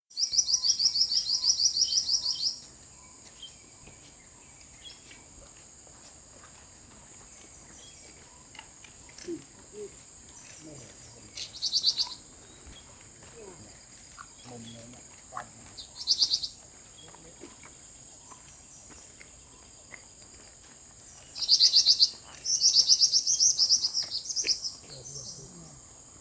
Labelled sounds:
Black-winged Flycatcher-shrike (Hemipus hirundinaceus)
- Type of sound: song
- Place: Tambon Phukhao Thong, Amphoe Sukhirin, Chang Wat Narathiwat, Thailand
- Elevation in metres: 180
- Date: 2022-07-01 15:30